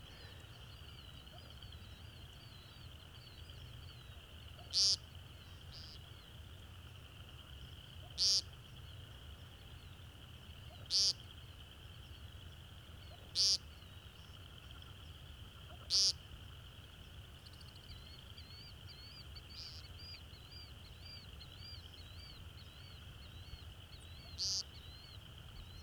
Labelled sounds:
American Woodcock (Scolopax minor)
- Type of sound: call
- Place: 4 (near Benton), Bossier Parish, Louisiana, United States
- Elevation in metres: 70
- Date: 2015-02-08 18:30
- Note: Fol XC217815 Distant 4th bird can be heard calling near start. Close bird relocates slightly farther away toward end, slight interactive call after distant "peent"- just after 0:19. A very few sparrows can still be heard calling here